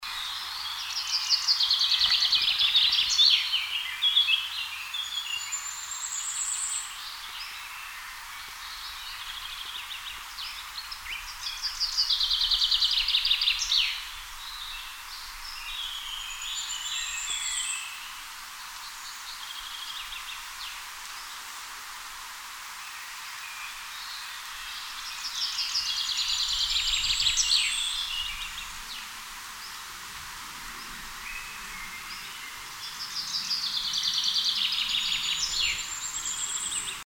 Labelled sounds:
Common Chaffinch (Fringilla coelebs)
- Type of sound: song
- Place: Westenholz Field site, Oberbayern, Bayern, Germany
- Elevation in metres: 600
- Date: 2017-05-17 15:30
- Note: Same recording as XC385566. Editing: High-pass filter, cutoff frequency 1kHz, some amplification. Equipment: Olympus WS-822 digital recorder with Audio-technica ATR 6550 shotgun